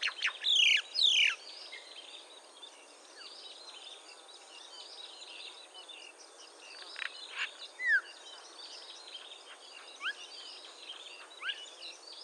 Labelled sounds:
Crested Myna (Acridotheres cristatellus)
- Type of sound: call